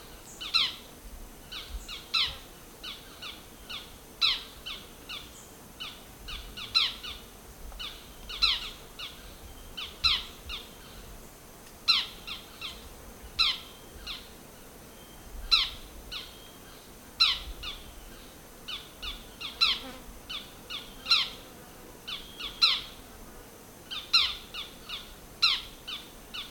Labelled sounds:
Saffron-crested Tyrant-Manakin (Neopelma chrysocephalum)